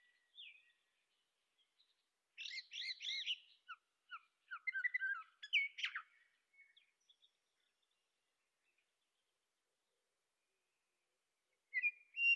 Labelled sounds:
Chinese Blackbird (Turdus mandarinus)
- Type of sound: song